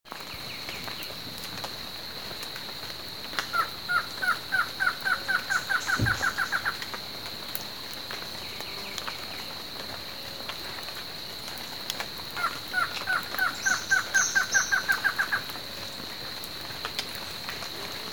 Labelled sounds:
Northern Slaty Antshrike (Thamnophilus punctatus)
- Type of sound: song
- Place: Bosques de Bavaria, Villavicencio, Meta, Colombia
- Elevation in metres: 650
- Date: 2019-02-05 09:07
- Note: A male responding to playback